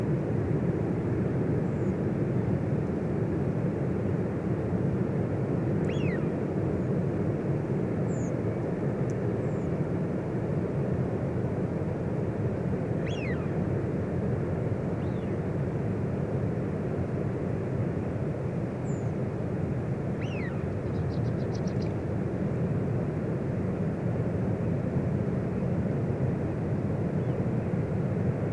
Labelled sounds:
Redwing (Turdus iliacus)
- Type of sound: nocturnal flight call
- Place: Barleycove, County Cork, Ireland
- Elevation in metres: 0
- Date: 2022-11-15 02:30